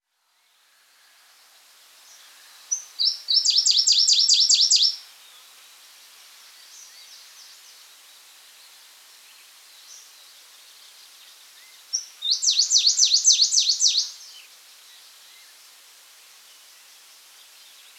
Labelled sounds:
Claudia's Leaf Warbler (Phylloscopus claudiae)
- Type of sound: call, song
- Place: 东灵山, Beijing, China
- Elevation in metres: 1570
- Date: 2023-05-28 16:11